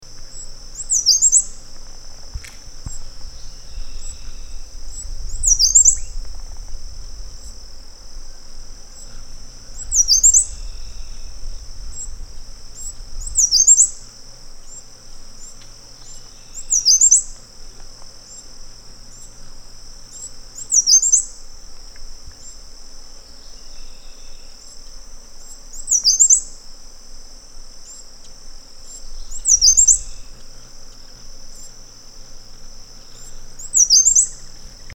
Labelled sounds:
Cabanis's Wren (Cantorchilus modestus)
- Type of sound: song
- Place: nr Boa Vista, La Concordia, Chiapas, Mexico
- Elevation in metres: 1400
- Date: 2015-03-15 10:49
- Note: Response to playback of XC268704. [Thanks to Andrew Spencer for identification ]